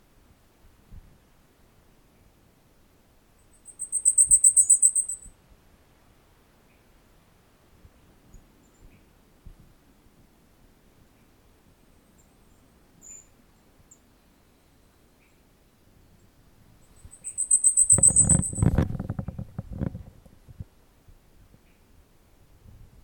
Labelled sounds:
Blackpoll Warbler (Setophaga striata)
- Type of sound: song
- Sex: male
- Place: Seal Island, Yarmouth County, Nova Scotia, Canada
- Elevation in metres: 10
- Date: 2016-06-05 09:35
- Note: Recorded on Seal Island. Unbanded male #22 Zoom H2n